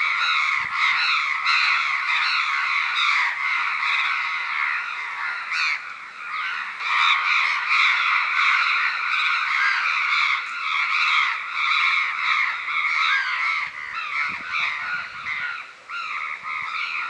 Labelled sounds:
House Crow (Corvus splendens)
- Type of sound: call